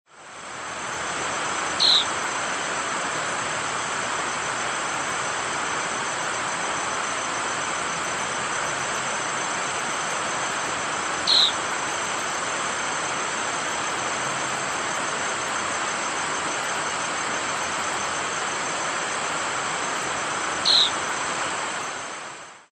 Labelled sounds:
Mottle-backed Elaenia (Elaenia gigas)
- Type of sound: call
- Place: Comunidad Napurak, Yacuambi, Zamora Chinchipe, Ecuador
- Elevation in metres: 950
- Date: 2014-06-26 14:00